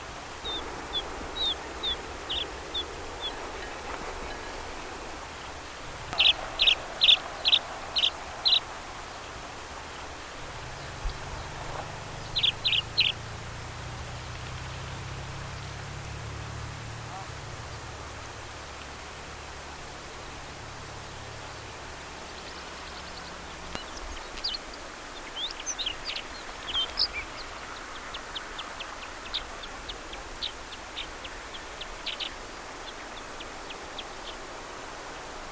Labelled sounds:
Alpine Accentor (Prunella collaris)
- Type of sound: call
- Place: Kanda Shan Pass, Qinghai, China
- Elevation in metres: 4300
- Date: 2014-07-07 08:30